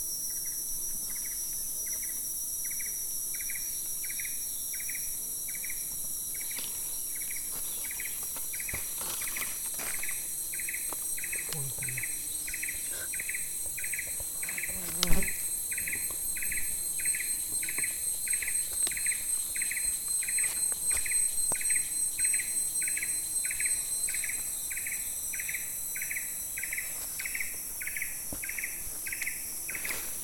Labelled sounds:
Blue-eared Barbet (Psilopogon duvaucelii)
- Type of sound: song, bee zooming, people whispering
- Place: SAFE project, Sabah, Borneo, Malaysia
- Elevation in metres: 380
- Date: 2018-02-26 12:14